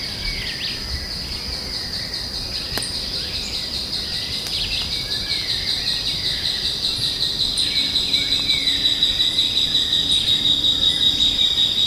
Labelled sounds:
Plain-winged Woodcreeper (Dendrocincla turdina)
- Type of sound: song
- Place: PP Urugua-i, Misiones, Argentina
- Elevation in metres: 320
- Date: 2018-12-01 08:30